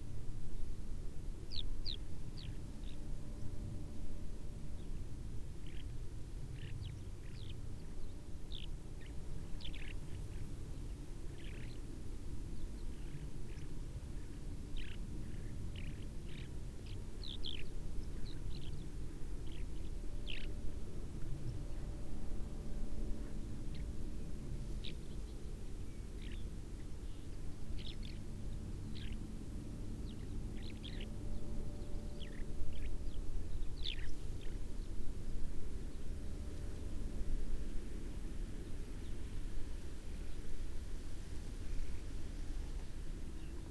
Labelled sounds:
Eurasian Skylark (Alauda arvensis)
- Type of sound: flight call